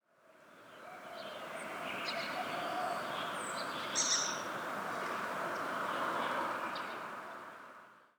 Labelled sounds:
Dusky Thrush (Turdus eunomus)
- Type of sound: call, flight call
- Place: Tianlin Community, Shanghai, China
- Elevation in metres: 10
- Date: 2022-11-06 06:47